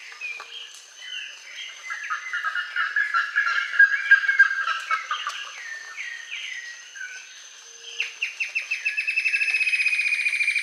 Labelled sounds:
Straight-billed Woodcreeper (Dendroplex picus)